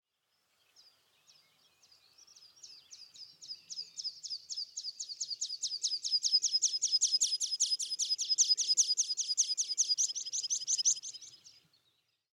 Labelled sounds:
Water Pipit (Anthus spinoletta)
- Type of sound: song
- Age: adult
- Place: Roncal - Salazar (near Uztárroz – Uztarrotze), Navarre, Navarre, Spain
- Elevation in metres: 1500
- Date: 2022-04-14 08:30